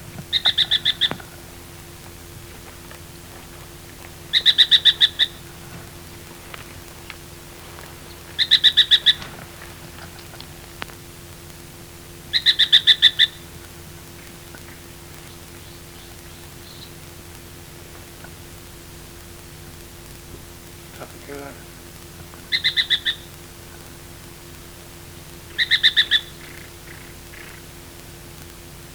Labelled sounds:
Vilcabamba Tapaculo (Scytalopus urubambae)
- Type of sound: call